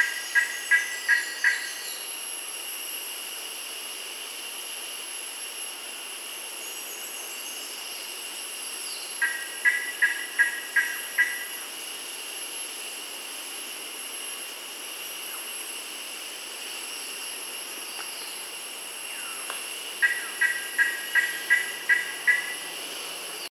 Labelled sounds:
Greater Racket-tailed Drongo (Dicrurus paradiseus)
- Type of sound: song